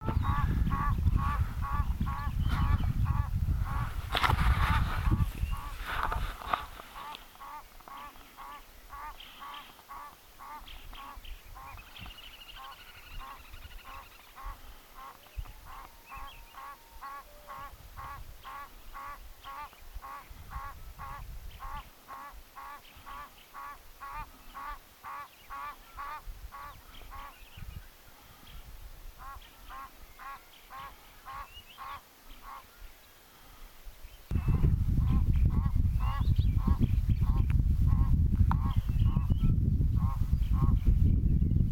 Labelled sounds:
Egyptian Goose (Alopochen aegyptiaca)
- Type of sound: call
- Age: adult
- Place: Zeekoegat dams area, Rouxville, Free State, South Africa
- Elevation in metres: 1400
- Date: 2022-04-28 07:00